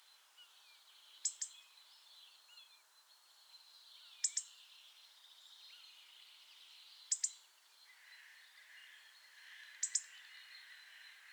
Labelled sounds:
Hawfinch (Coccothraustes coccothraustes)
- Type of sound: alarm call, call, flight call
- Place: Forêt Domaniale des Trois Pignons (near Arbonne-la-Forêt), Seine-et-Marne, Île-de-France, France
- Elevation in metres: 70
- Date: 2019-02-23 08:00